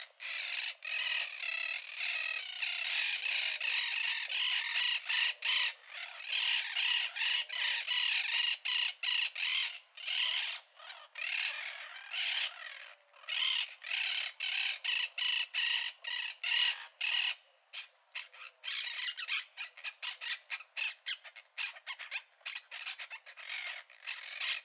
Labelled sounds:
Monk Parakeet (Myiopsitta monachus)
- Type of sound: call